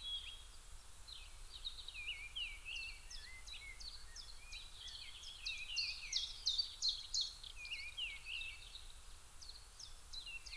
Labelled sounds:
Common Chiffchaff (Phylloscopus collybita)
- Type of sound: song